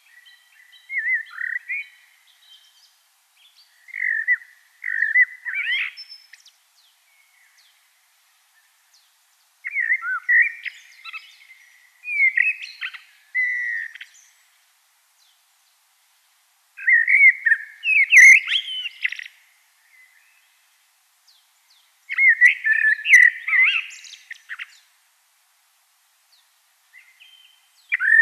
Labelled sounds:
Common Blackbird (Turdus merula)
- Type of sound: song